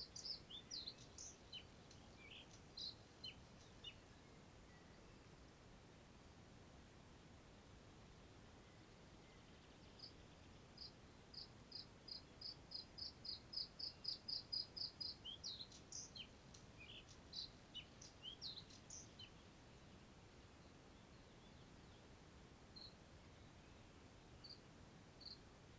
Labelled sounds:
Bluethroat (Luscinia svecica)
- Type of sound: song